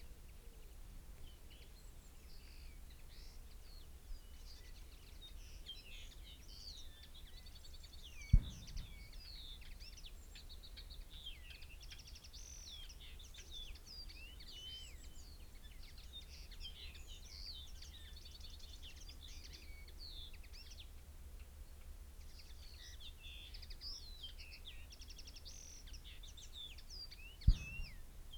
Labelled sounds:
Common Linnet (Linaria cannabina)
- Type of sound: song